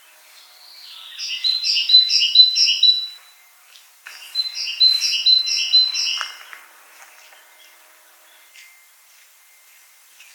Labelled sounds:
Great Tit (Parus major)
- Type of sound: song
- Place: Hyères, Var, Provence-Alpes-Côte d'Azur, France
- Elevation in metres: 20
- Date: 2017-04-26 08:00
- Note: Isolated population with a very distinctive song